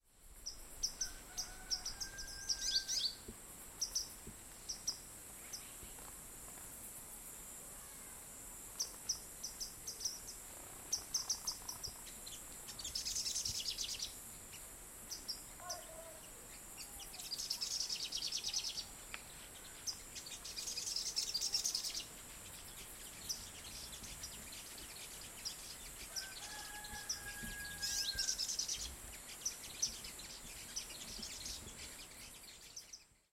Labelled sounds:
Olive-backed Sunbird (Cinnyris jugularis)
- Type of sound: call, song
- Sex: male
- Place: Road to Rossun, Papua New Guinea
- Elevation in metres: 60
- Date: 2017-08-13 10:00
- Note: Several birds, including at least one adult male, calling and singing as moving through trees in garden by road